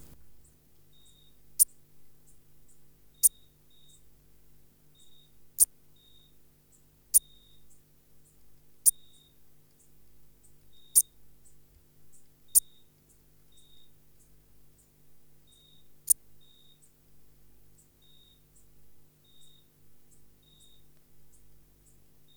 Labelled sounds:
Epirus Marbled Bush-cricket (Eupholidoptera epirotica)
- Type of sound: calling song
- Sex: male
- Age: adult
- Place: Aitolia-Akarnania (Central Greece), below Thirion (20° 58' E, 38° 52' N), coll. K.-G. Heller, M. Heller, M. Volleth, location: loc_HEL03017, Greece
- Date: 2003-08-12 23:00
- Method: studio recording
- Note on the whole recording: original filename: EUEP0303.wav, nachts